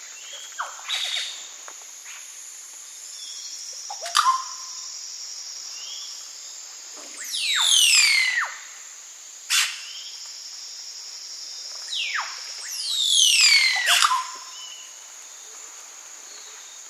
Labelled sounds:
Casqued Oropendola (Cacicus oseryi)